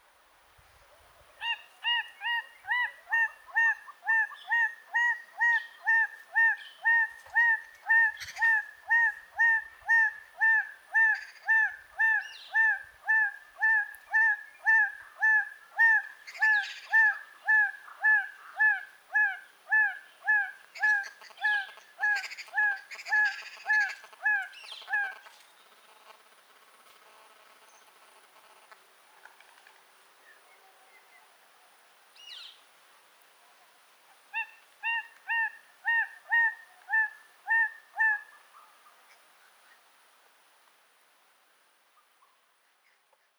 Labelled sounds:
African Jacana (Actophilornis africanus)
- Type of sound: call
- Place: Le Firdou, Kolda, Kolda Region, Senegal
- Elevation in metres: 10
- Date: 2017-05-16 18:30
- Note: Adult calling while walking on lily pads. Some interference with mobile phone signal